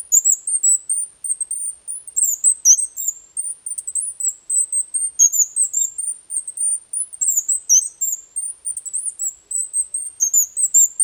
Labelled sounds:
Olive Finch (Arremon castaneiceps)
- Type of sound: song